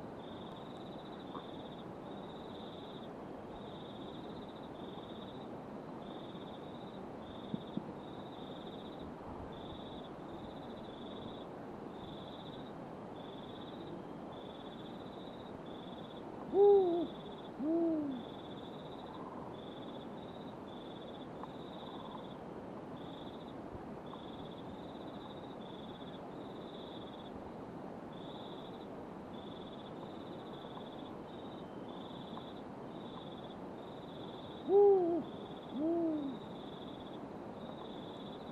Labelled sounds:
Spotted Eagle-Owl (Bubo africanus)
- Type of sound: song